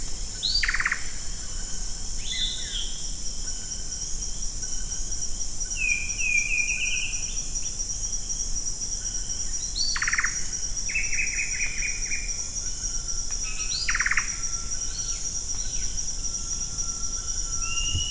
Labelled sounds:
Lawrence's Thrush (Turdus lawrencii)
- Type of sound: song